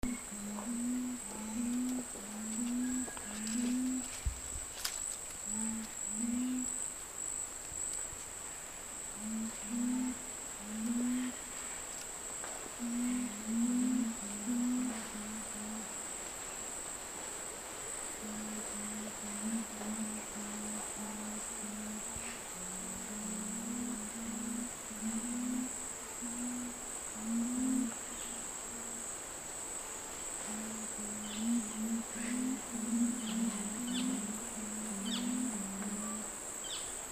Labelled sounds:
White-necked Coucal (Centropus ateralbus)
- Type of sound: call
- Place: Tuve, behind Kimbe Bay, New Britain, Papua New Guinea
- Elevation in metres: 170
- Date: 2009-08-19 17:00